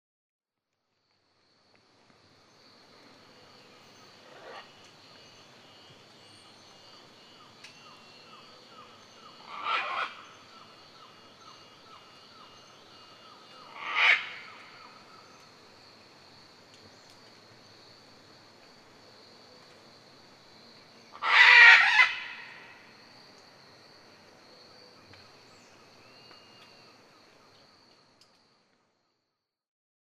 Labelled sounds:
Red-and-green Macaw (Ara chloropterus)
- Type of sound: call
- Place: Carajás, Aguas Claras area, Pará, Brazil
- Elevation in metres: 320
- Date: 2015-07-17 11:30